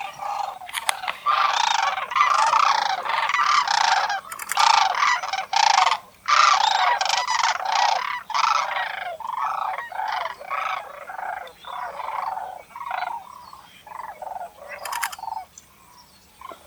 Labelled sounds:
Sandhill Crane (Antigone canadensis)
- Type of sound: call
- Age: adult
- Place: Merced NWR, Merced County, California, United States
- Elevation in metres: 30
- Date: 2020-10-01 09:30